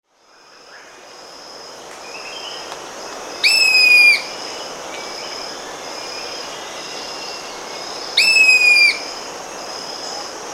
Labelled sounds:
Black-and-yellow Broadbill (Eurylaimus ochromalus)
- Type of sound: call
- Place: Danum Valley, Sabah, Borneo, Malaysia
- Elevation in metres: 300